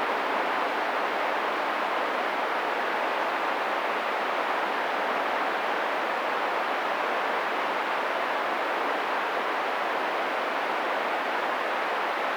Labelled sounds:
Harris's Hawk (Parabuteo unicinctus)